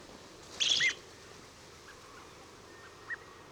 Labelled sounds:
Dunlin (Calidris alpina)
- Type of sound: call, flight call
- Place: Île-de-Sein, Finistère, Bretagne, France
- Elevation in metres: 0
- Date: 2020-08-31 07:00